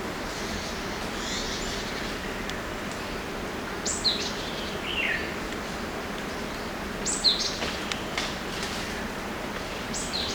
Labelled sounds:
Cinereous Tit (Parus cinereus)
- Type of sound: call